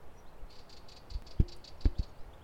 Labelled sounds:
Sardinian Warbler (Curruca melanocephala)
- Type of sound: call
- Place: Baix Camp (near Cambrils), Tarragona, Catalunya, Spain
- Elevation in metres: 0
- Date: 2021-01-04 08:00